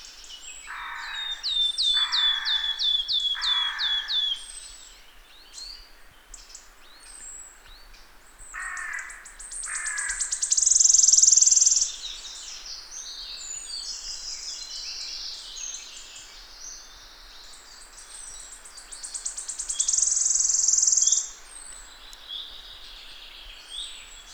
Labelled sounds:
Wood Warbler (Phylloscopus sibilatrix)
- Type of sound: song
- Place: Beddgelert, Gwynedd, Wales, United Kingdom
- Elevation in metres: 50
- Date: 2023-05-24 07:41